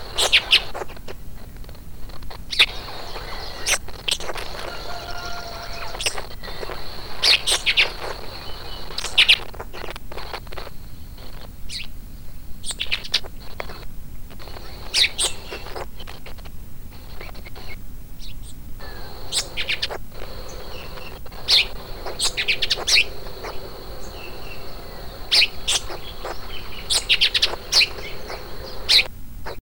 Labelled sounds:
Lemon-rumped Tanager (Ramphocelus icteronotus)
- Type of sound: call